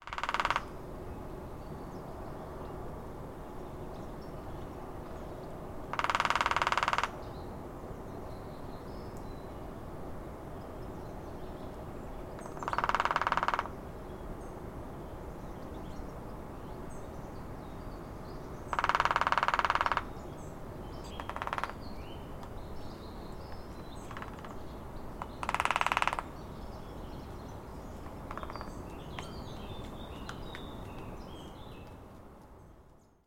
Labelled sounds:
Lesser Spotted Woodpecker (Dryobates minor)
- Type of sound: drumming
- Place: Viikki-Vanhankaupunginlahti, Helsinki, Uusimaa, Finland
- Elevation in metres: 0
- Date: 2019-05-05 06:45